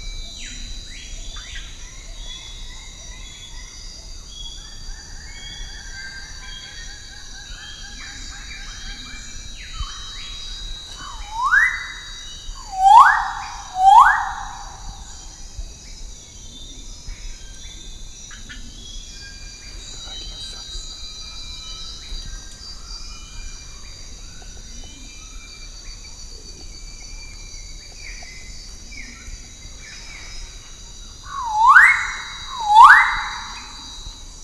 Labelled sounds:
Magnificent Riflebird (Ptiloris magnificus)
- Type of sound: call